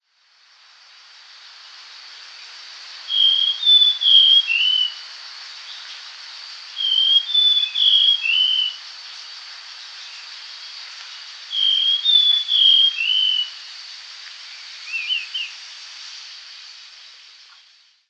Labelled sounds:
Spot-necked Babbler (Stachyris strialata)
- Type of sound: subsong
- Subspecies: tonkinensis
- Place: Sơn Kim 1 (near Nam Phao Intl. Checkpoint), Hương Sơn, Hà Tĩnh, Vietnam
- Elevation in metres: 260
- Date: 2017-08-06 08:00